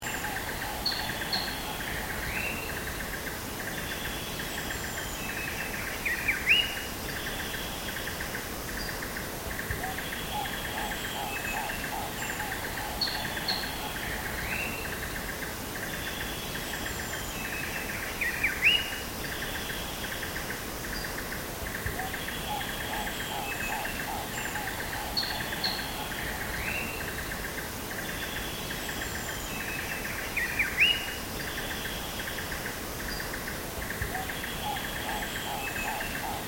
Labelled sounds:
Moustached Tinkerbird (Pogoniulus leucomystax)
- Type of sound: song
- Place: Kimhandu Hill, Kipalu camp, Uluguru South F.R, Morogoro Region, Tanzania
- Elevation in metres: 2145
- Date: 1993-10-22 06:11
- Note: In the backgound a turaco (work in progress) - repeated three times. ID changed to MG tinkerbird - Thanks to Alex Kirschel for fruitful discussion on the complex of leucomystax and bilineatus